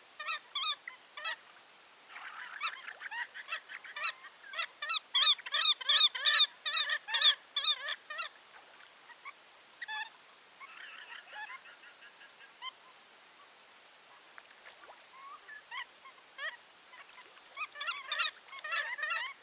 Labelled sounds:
Hooded Grebe (Podiceps gallardoi)